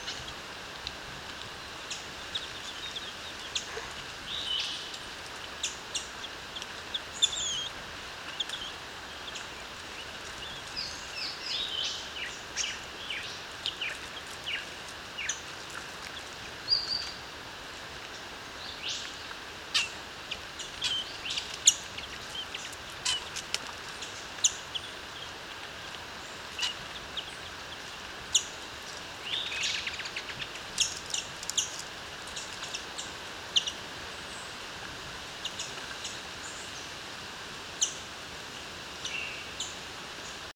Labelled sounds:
Strong-billed Honeyeater (Melithreptus validirostris)
- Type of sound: song